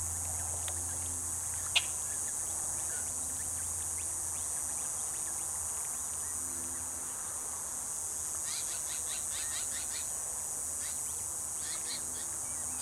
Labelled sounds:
Great-tailed Grackle (Quiscalus mexicanus)
- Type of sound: call